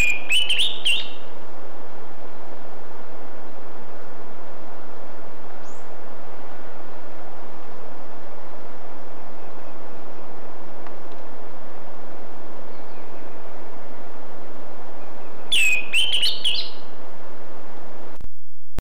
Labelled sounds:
Greenish Schiffornis (Schiffornis virescens)
- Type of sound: Song